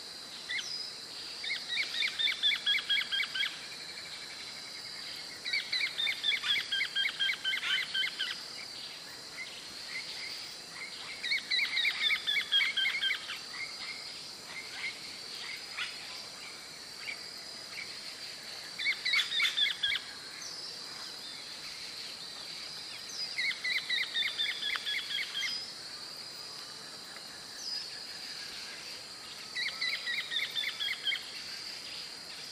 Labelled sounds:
Rusty-backed Spinetail (Cranioleuca vulpina)
- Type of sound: call
- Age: adult
- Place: Condomínio Mansões do Araguaia - Nova Crixás, Goiás, Brazil
- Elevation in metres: 240
- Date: 2023-10-14 5:45
- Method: in the hand